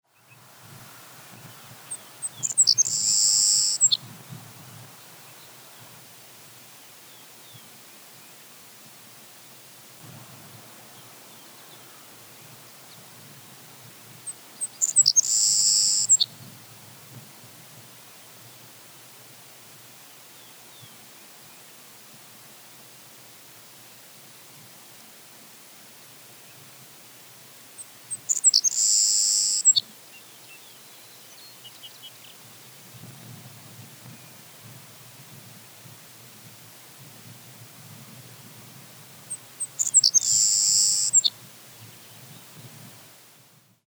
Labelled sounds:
Savannah Sparrow (Passerculus sandwichensis)
- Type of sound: song
- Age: adult
- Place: Cap-Saint-Ignace, Montmagny, Québec, Canada
- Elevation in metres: 70
- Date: 2019-05-25 08:01
- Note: Same individual featured in XC550410